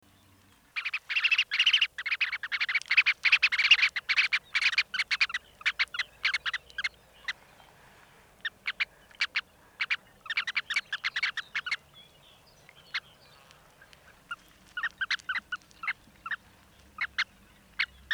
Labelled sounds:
Red Phalarope (Phalaropus fulicarius)
- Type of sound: call
- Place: Ikroavik Lake, Barrow, North Slope Borough, Alaska, United States
- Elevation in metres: 10
- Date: 2013-06-13 14:00
- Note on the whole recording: natural vocalizations; calls from a pair of birds at extremely close range on a large tundra pool. In this cut they were constantly interacting with each other and mostly ignoring me